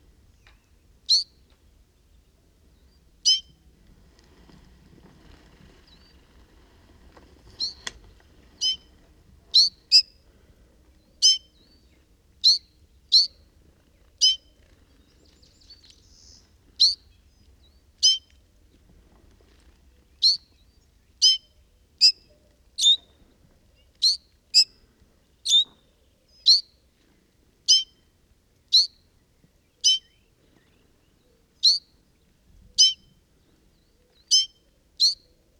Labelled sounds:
Citril Finch (Carduelis citrinella)
- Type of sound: call